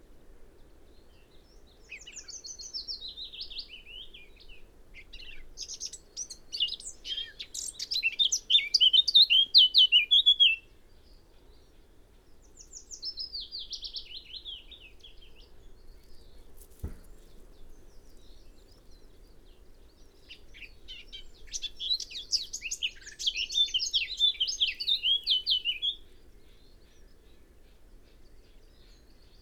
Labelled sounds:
Willow Warbler (Phylloscopus trochilus)
- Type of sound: song